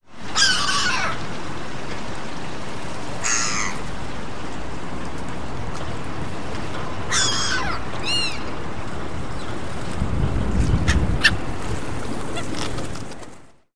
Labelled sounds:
Black-headed Gull (Chroicocephalus ridibundus)
- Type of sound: call
- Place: Genova, Città Metropolitana di Genova, Liguria, Italy
- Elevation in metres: 0
- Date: 2021-01-09 14:57
- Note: Feeding calls of a flock, recorded using Wildlife Acoustics SM-mini